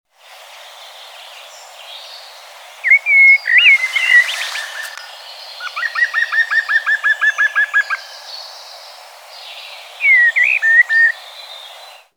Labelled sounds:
European Green Woodpecker (Picus viridis)
- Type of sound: call
- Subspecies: viridis
- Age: adult
- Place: Loch Albhaidh, Strath Spè, Na Gaidhealtachd, Scotland, United Kingdom
- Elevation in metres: 200
- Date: 2021-03-18 09:41